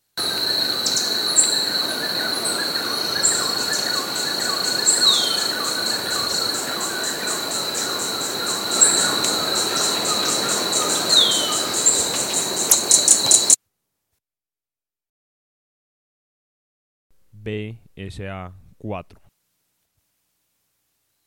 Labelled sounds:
Gorgeted Wood Quail (Odontophorus strophium)
- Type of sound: song
- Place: Río Gazaunta cuenca alta, Miralindo, Medina, Cundinamarca, Colombia
- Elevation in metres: 1200